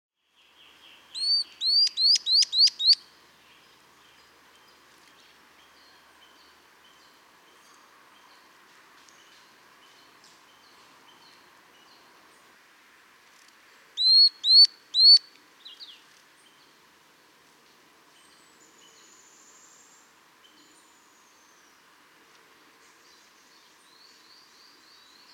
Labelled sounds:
Brown-capped Tyrannulet (Ornithion brunneicapillus)
- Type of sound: call
- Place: Metropolitan Park, Panama city, Panama
- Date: 2015-03-08 06:00